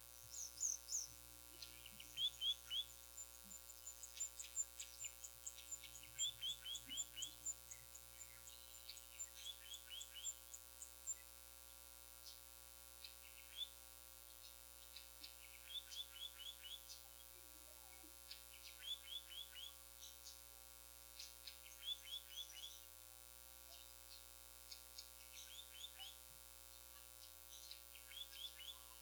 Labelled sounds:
African Yellow Warbler (Iduna natalensis)
- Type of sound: song
- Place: Greengrove Nature Reserve, Harare, Zimbabwe
- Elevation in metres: 1500
- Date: 1995-12-29 09:00